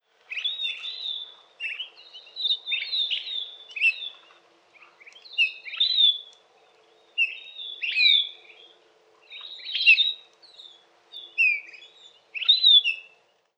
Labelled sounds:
Pine Grosbeak (Pinicola enucleator)
- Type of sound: call
- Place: Baggböle, Umeå, Västerbottens län, Sweden
- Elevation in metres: 10
- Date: 2022-01-01 09:00